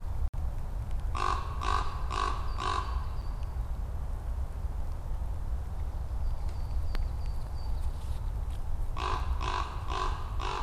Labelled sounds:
Northern Raven (Corvus corax)
- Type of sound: call
- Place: Dahme-Spreewald (near Heidesee), Brandenburg, Germany
- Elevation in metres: 70
- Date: 2014-02-21 14:50